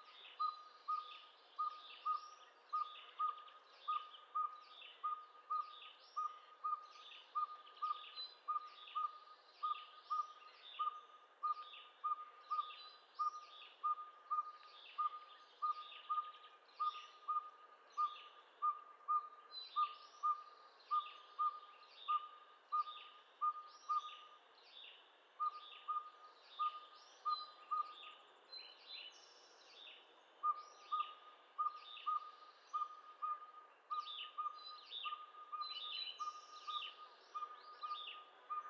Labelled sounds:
Mountain Pygmy Owl (Glaucidium gnoma)
- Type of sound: song